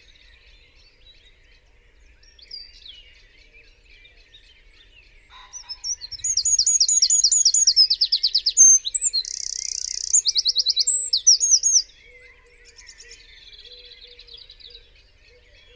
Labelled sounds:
Eurasian Wren (Troglodytes troglodytes)
- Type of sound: song